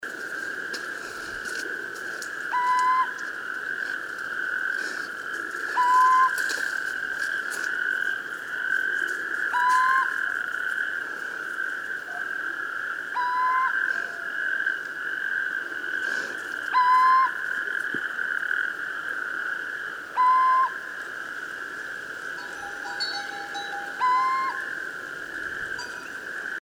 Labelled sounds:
Little Owl (Athene noctua)
- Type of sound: song
- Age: adult
- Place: Ervedal, Avis, Portalegre, Portugal
- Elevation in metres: 200
- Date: 2021-01-24 20:30
- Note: Editing: High-pass filter, some amplification. Recorder: Olympus LS-12 Microphone: Wildtronics mono amplified Accessories: Wildtronics 22'' Parabola